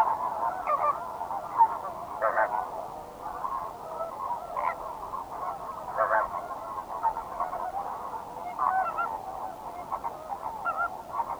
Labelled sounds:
Greater Flamingo (Phoenicopterus roseus)
- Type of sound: call